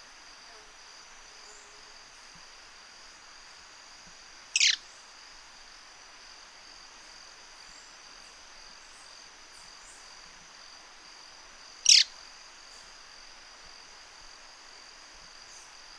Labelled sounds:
Orange-collared Manakin (Manacus aurantiacus)
- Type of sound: call